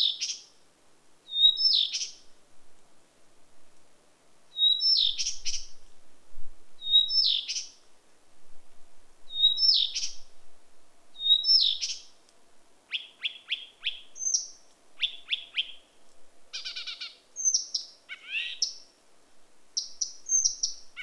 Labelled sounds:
Blyth's Reed Warbler (Acrocephalus dumetorum)